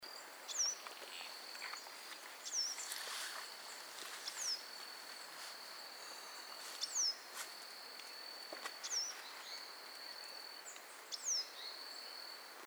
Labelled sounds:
Olivaceous Siskin (Spinus olivaceus)
- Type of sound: call
- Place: Alto Sacramento, Old Coroico Rd. La Paz dept., Bolivia
- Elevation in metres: 2600
- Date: 2013-09-20 13:30
- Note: Natural calls from a male (same as XC149136) perched approximately 10m up in subtropical humid second growth